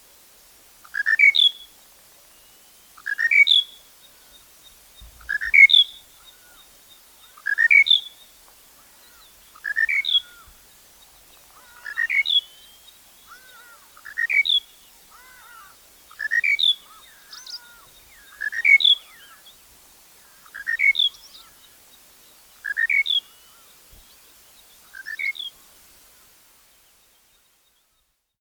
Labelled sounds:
Monotonous Lark (Mirafra passerina)
- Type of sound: song